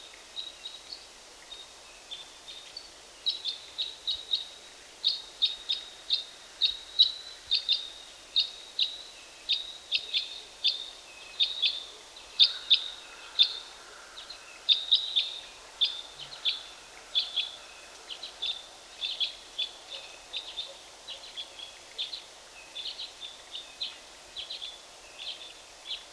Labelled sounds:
Red Crossbill (Loxia curvirostra)
- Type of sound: flight call
- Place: Norra Långsbo, Delsbo, Hälsingland, Sweden
- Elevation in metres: 50
- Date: 2019-12-24 08:30
- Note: Two Red Crossbills of type N5 (according to Martin et al, 2019)